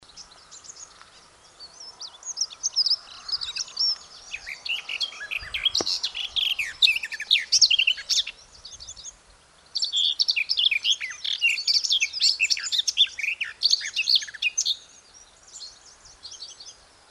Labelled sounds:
Garden Warbler (Sylvia borin)
- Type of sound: song
- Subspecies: borin
- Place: Ashdown Forest, Sussex, United Kingdom
- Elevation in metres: 220
- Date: 2014-06-21 07:30